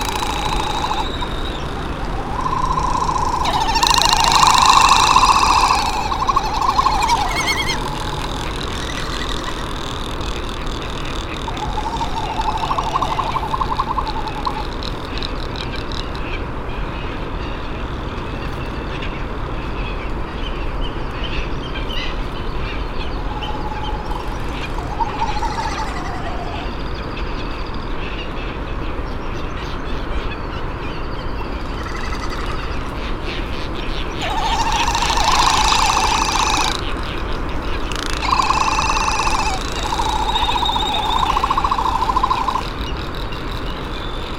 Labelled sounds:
Great Frigatebird (Fregata minor)